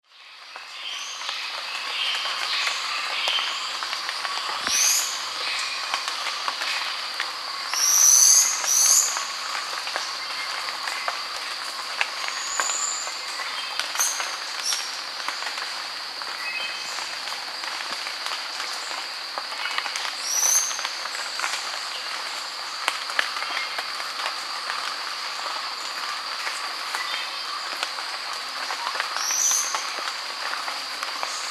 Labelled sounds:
Eye-ringed Flatbill (Rhynchocyclus brevirostris)
- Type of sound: call
- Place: Finca Los Andes, Guatemala
- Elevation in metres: 1800
- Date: 2009-08-15